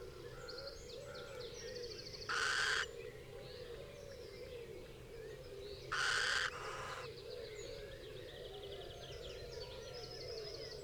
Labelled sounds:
Little Owl (Athene noctua)
- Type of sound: call